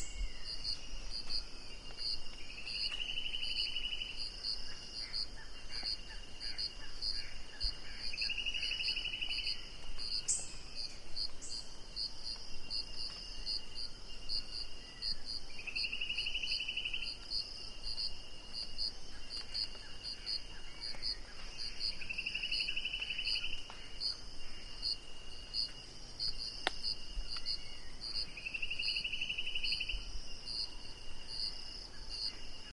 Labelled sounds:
Trilling Gnatwren (Ramphocaenus melanurus)
- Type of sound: song